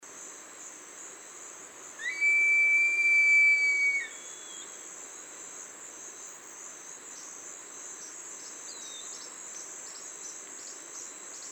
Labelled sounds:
Great Black Hawk (Buteogallus urubitinga)
- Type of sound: call
- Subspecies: urubitinga
- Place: Pousada Thaimaçu. Rio São Benedito, Brazil
- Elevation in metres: 180
- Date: 2003-04-09 16:16
- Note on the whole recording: Two calls, perched and in flight